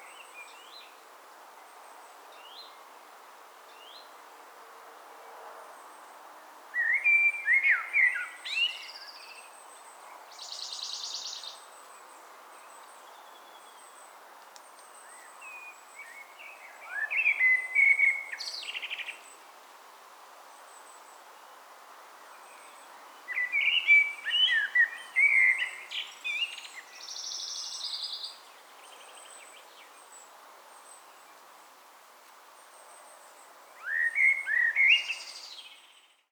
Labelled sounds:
Common Blackbird (Turdus merula)
- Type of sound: song